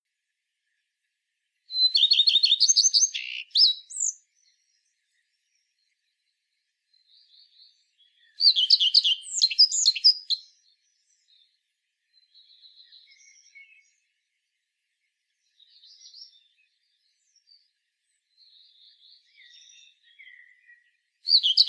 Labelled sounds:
Common Redstart (Phoenicurus phoenicurus)
- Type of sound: song
- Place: Albé, Bas-Rhin, Alsace, France
- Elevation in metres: 320
- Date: 2016-05-07 05:06
- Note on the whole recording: Imitations of: Eurasian Nuthatch 00:23.15, Eurasian Blue Tit 00:35.10, Common Buzard 00:35.40, Common Chiffchaff 00:56.45, Eurasian Wren 01:06.25, 01:07.20, Common Starling 01:51.75, Eurasian Nuthatch 01:52.15, Eurasian Wren 02:01.77, House Sparrow 02:22.00, 02:43.60, Willow Warbler 02:22.85, Long-tailed Tit 02:52.30, Coal Tit 03:05.90, Common Starling 03:17.30, Common Chaffinch 03:48.30